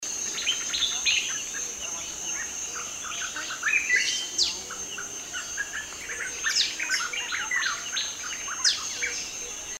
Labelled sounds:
Little Greenbul (Eurillas virens)
- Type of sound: call, song
- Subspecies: virens
- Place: Mount Kupe, Nature Trail, Nyasoso, Cameroon
- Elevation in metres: 1100
- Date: 2012-03-31